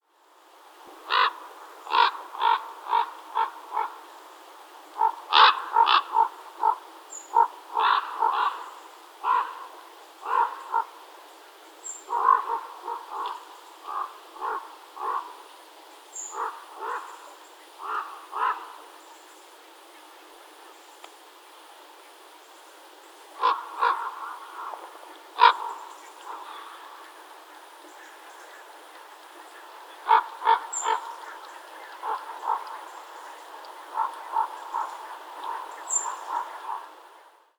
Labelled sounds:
Northern Raven (Corvus corax)
- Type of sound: call
- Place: Katinger Watt-Ost, Tönning, Schleswig-Holstein, Germany
- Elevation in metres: 0
- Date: 2013-10-16 15:47